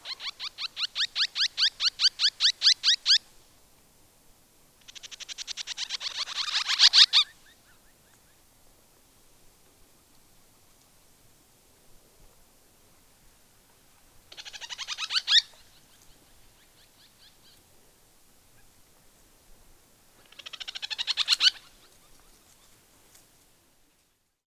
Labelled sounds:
Scissor-tailed Kite (Chelictinia riocourii)
- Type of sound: call